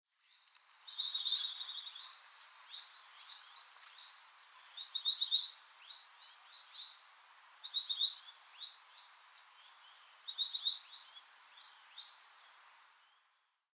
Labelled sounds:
Long-tailed Minivet (Pericrocotus ethologus)
- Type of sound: song
- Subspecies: ethologus
- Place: Wu Wei Temple, Dali, Yunnan, China
- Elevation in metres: 2300
- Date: 2021-07-18 10:00